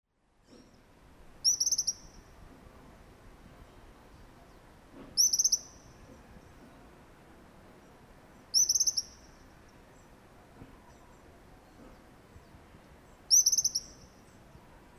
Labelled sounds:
Tropical Kingbird (Tyrannus melancholicus)
- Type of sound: song
- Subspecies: melancholicus
- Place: Hoya de Loja - Área Urbana (San Francisco), Ecuador
- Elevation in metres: 2100
- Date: 2022-05-01 09:30